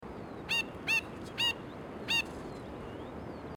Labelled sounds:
Black Stilt (Himantopus novaezelandiae)
- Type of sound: call
- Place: Waikuku Beach, Waimakariri District, Canterbury, New Zealand
- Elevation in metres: 0
- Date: 2011-08-21 11:00
- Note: A single bird wading through shallow water